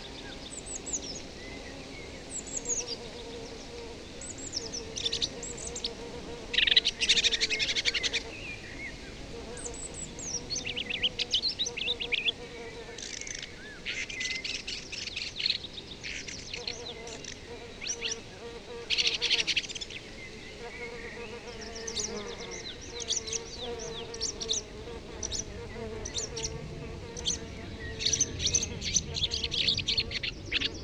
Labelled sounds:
Red-backed Shrike (Lanius collurio)
- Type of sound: song